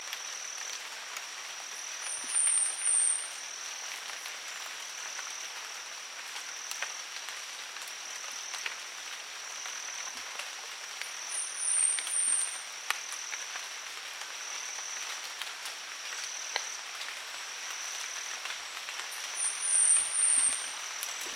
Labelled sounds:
Pectoral Sparrow (Arremon taciturnus)
- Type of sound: song
- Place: Montsinéry, sentier du bagne des Annamites, French Guiana
- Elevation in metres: 20
- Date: 2019-02-09 10:30